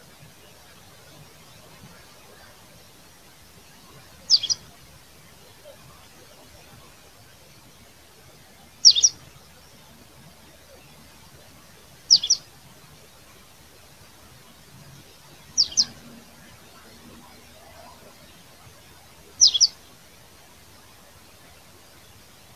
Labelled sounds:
White Wagtail (Motacilla alba)
- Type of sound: song